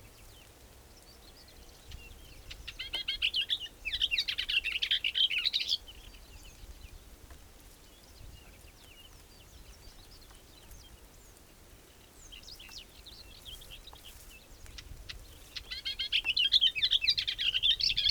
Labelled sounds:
Booted Warbler (Iduna caligata)
- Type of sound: song